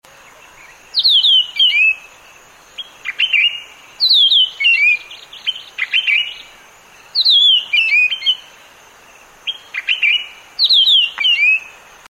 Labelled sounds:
White-browed Scrub Robin (Cercotrichas leucophrys)
- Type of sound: Song
- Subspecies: ovamboensis
- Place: Popa Falls, Namibia
- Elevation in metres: 1000
- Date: 2009-11-22 6:57